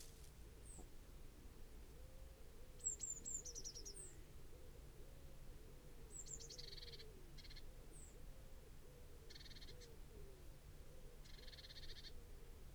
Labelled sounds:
Eurasian Blue Tit (Cyanistes caeruleus)
- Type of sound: call